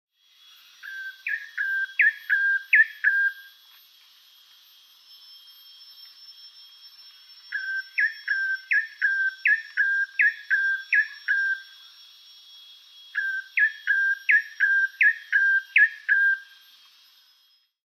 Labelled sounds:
Rufous-tailed Tailorbird (Orthotomus sericeus)